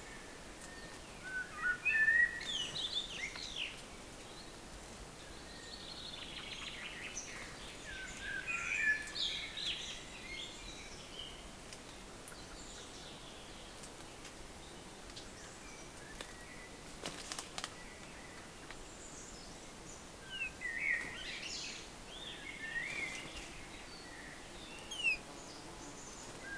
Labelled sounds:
Azores Bullfinch (Pyrrhula murina)
- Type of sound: call